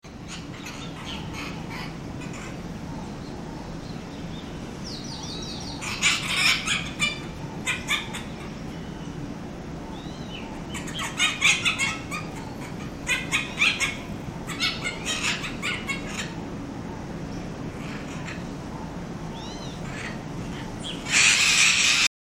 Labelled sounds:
Chestnut-fronted Macaw (Ara severus)
- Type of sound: flight call, song
- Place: Lecheria - Edo. Anzoategui, Venezuela
- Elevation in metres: 10
- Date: 2014-08-30 06:30